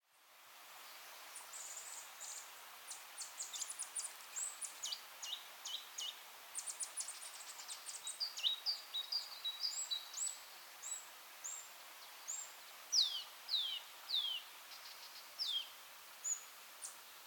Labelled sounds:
Eurasian Nuthatch (Sitta europaea)
- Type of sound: call, duet, song
- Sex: female, male
- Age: adult
- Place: Alvega e Concavada (near Concavada), Abrantes, Santarém, Portugal
- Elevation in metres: 60
- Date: 2021-02-17 14:00
- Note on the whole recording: Male and femal chasing each other